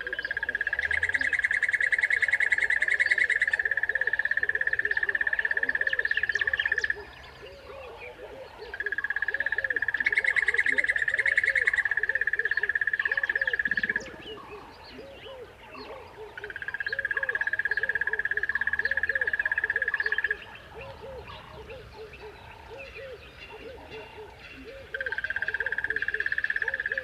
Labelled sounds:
Crested Barbet (Trachyphonus vaillantii)
- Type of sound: song